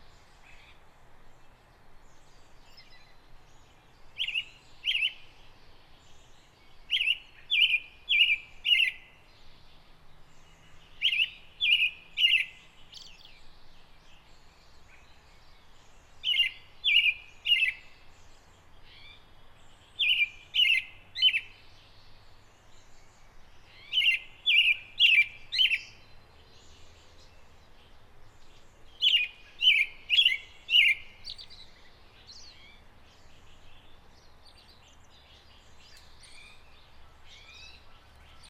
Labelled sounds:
American Robin (Turdus migratorius)
- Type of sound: song